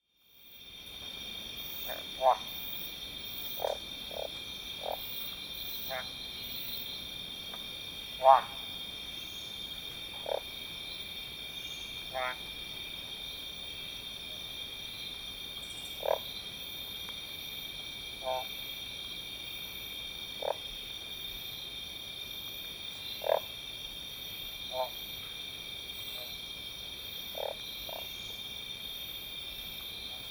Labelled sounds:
Northern Barred Frog (Mixophyes schevilli)
- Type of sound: advertisement call
- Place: Evelyn, Tablelands Regional, Queensland, Australia
- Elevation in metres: 1100
- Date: 2017-01-23 20:30